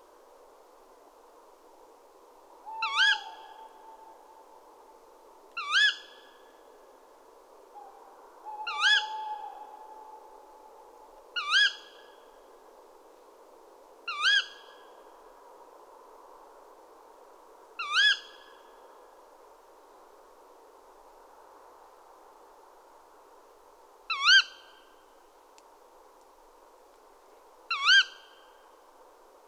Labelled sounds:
Tawny Owl (Strix aluco)